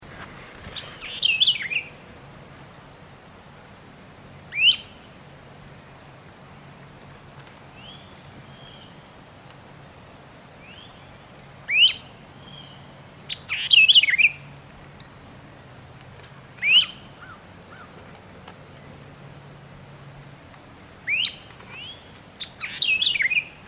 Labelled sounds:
White-eyed Vireo (Vireo griseus)
- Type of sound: call
- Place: Micanopy, Alachua County, Florida, United States
- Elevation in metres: 30
- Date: 2018-02-25 10:01
- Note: Observed and recorded (in two segments) a White-eyed vireo mimicking the call notes of a Great Crested flycatcher, which has not yet returned to this territory for the summer. When I first began to observe it, the WEVI produced the mimic call notes between a series of typical "SKIP-to-my-LOU-lou" phrases. This recording captured its pattern of "SKIP-to-my-LOU-Lou" phrase followed by two straight mimic notes. Following this series, the same WEVI mimicked five straight GCFL call notes over 36 seconds [XC403847] before repeating another typical "SKIP-to-my-LOU-Lou" phrase